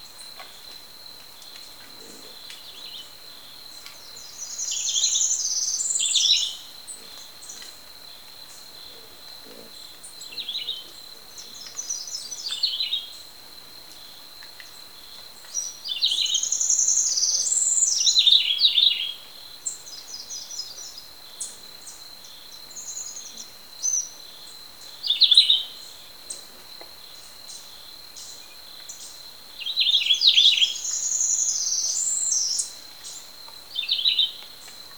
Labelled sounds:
Rufous-naped Greenlet (Pachysylvia semibrunnea)
- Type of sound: call